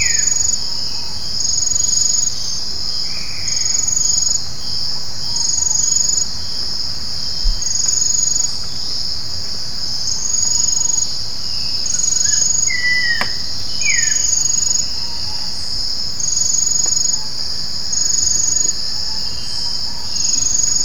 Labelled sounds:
Rufous Mourner (Rhytipterna holerythra)
- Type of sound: dawn song